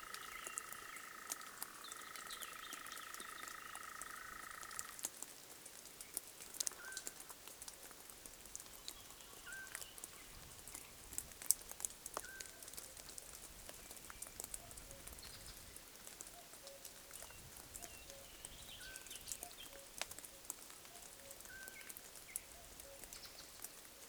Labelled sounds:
European Nightjar (Caprimulgus europaeus)
- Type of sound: song